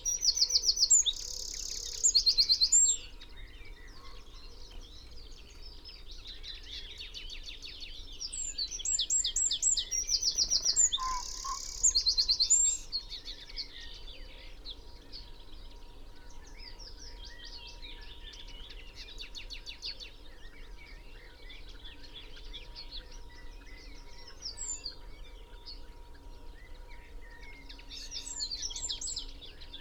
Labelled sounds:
Eurasian Wren (Troglodytes troglodytes)
- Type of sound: song